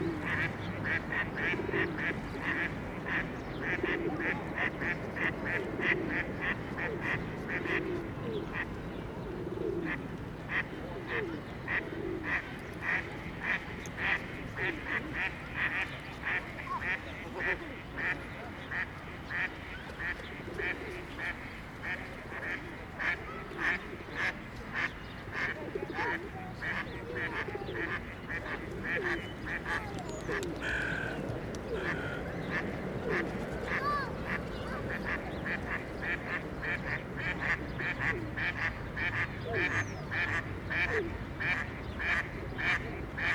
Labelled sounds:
Mallard (Anas platyrhynchos)